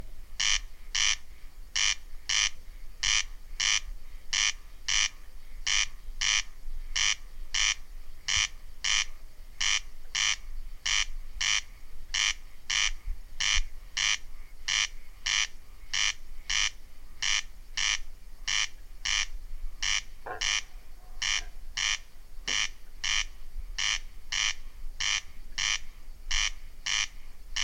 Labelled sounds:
Corn Crake (Crex crex)
- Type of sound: song
- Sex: male
- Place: Gmina Komańcza, krośnieński, Województwo podkarpackie, Poland
- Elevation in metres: 500
- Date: 2018-05-29 23:30
- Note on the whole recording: Red deer bark in 0:20